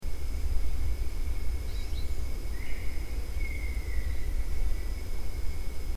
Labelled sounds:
Red-winged Tinamou (Rhynchotus rufescens)
- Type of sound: song
- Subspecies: rufescens
- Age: adult
- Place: Forestal Belga (Cruce Caballero), San Pedro, Misiones, Argentina
- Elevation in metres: 420
- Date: 2019-10-14 12:00
- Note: BLL525-17 "AVES ARGENTINAS/AOP Inventario Fauna"